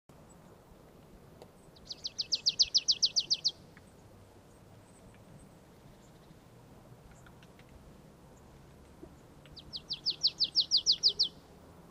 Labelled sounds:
Marsh Tit (Poecile palustris)
- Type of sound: song
- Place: Dahme-Heideseen (near Storkow (Mark)), Brandenburg, Germany
- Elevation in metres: 40
- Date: 2014-12-17 08:15